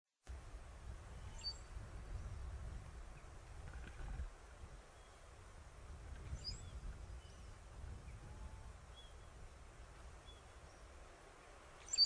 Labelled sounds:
Screaming Cowbird (Molothrus rufoaxillaris)
- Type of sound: call, song
- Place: Fazenda Baixo da Lasca, Francisco Sá, Minas Gerais, Brazil
- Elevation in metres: 650
- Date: 2001-07-14 16:00